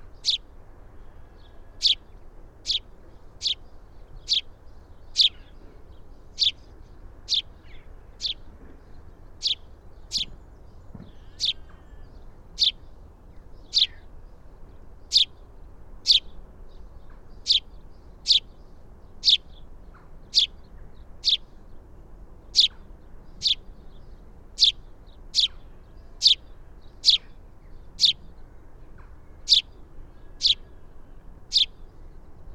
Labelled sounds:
House Sparrow (Passer domesticus)
- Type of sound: call